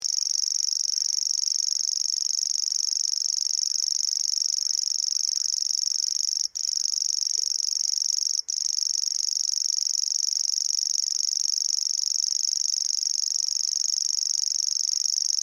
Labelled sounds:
Common Grasshopper Warbler (Locustella naevia)
- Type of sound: song
- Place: Biebrza Marshes, Poland
- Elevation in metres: 100
- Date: 2008-06-07 23:30